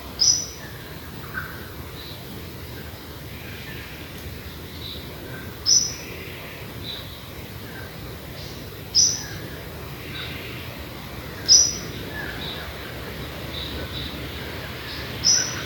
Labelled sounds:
Arafura Fantail (Rhipidura dryas)
- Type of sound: call
- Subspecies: dryas
- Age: adult
- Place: Moth Block (Casuarina Coastal Reserve Land Care Group) (near Tiwi), Darwin Municipality, Northern Territory, Australia
- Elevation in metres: 10
- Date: 2021-05-12 13:41
- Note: call made while foraging